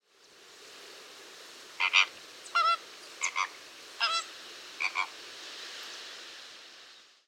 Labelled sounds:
Greater Flamingo (Phoenicopterus roseus)
- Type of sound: alarm call, flight call
- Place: Comarca Metropolitana de Sevilla (near Poblado de Alfonso XIII), Sevilla, Andalucía, Spain
- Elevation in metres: 0
- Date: 2021-11-18 19:30